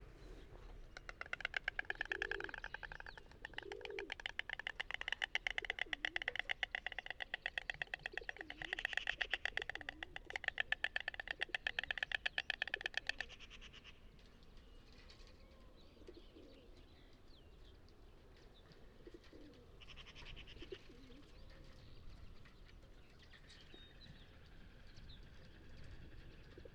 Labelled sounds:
White Stork (Ciconia ciconia)
- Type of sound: bill clapping
- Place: Tierras de Cantalejo y Santa María la Real de Nieva (near Ortigosa de Pestaño), Segovia, Castilla y León, Spain
- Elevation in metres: 850
- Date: 2022-03-07 12:30